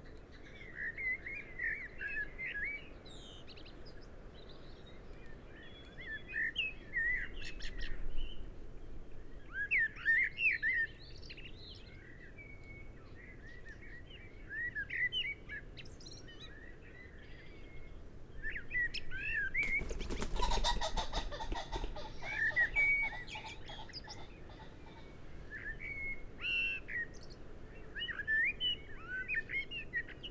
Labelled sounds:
Common Blackbird (Turdus merula)
- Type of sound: song